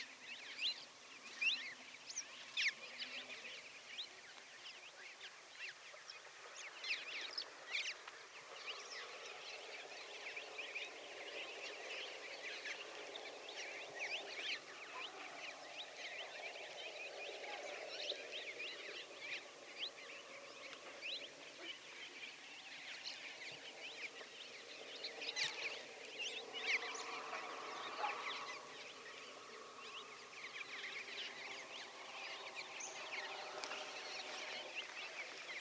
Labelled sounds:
Mongolian Finch (Bucanetes mongolicus)
- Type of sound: flight call